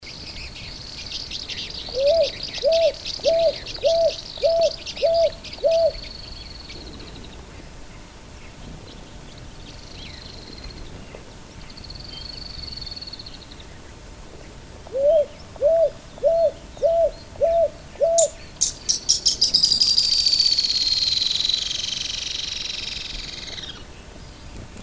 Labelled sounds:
Picui Ground Dove (Columbina picui)
- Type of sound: song
- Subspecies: picui
- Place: Salta: El Churcal, Tin Tin, PN Cardones, Argentina
- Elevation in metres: 2855
- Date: 2019-11-18 06:45